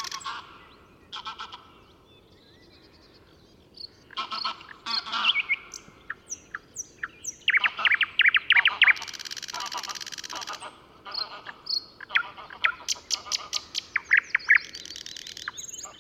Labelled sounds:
Thrush Nightingale (Luscinia luscinia)
- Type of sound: song